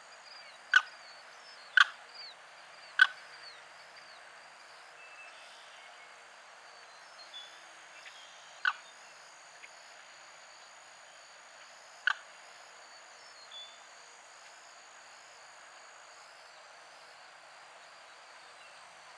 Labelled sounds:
Limpkin (Aramus guarauna)